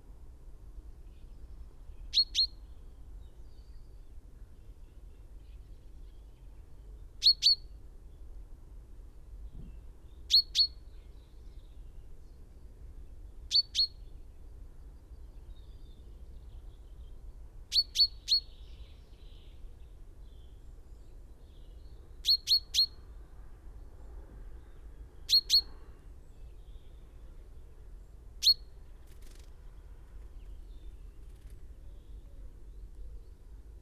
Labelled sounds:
Common Chaffinch (Fringilla coelebs)
- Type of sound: call